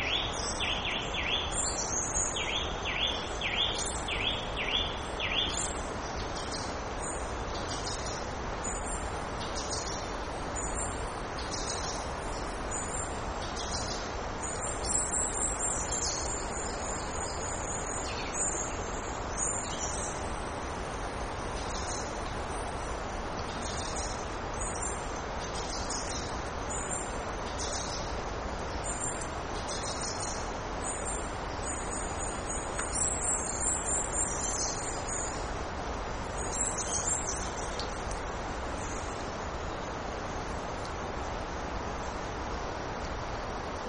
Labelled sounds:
Ochre-breasted Tanager (Chlorothraupis stolzmanni)